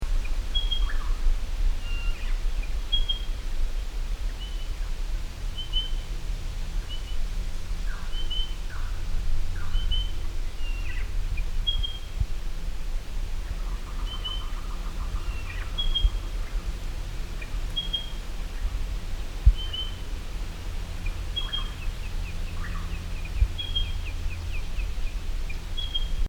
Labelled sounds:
Spotted Pardalote (Pardalotus punctatus)
- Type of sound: song
- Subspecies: punctatus
- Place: Mogo Creek, Yengo National Park, New South Wales, Australia
- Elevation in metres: 240